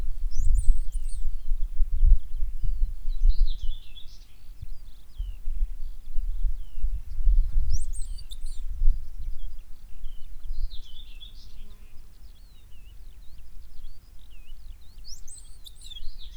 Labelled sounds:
Common Rosefinch (Carpodacus erythrinus)
- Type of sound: aberrant, song
- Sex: male
- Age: adult
- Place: Lõetsa alvar pasture (near Lõetsa), Muhu, Saare maakond, Estonia
- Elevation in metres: 10
- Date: 2023-06-14 07:18